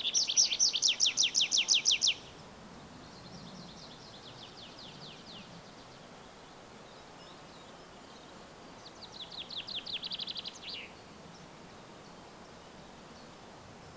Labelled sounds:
Tree Pipit (Anthus trivialis)
- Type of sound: song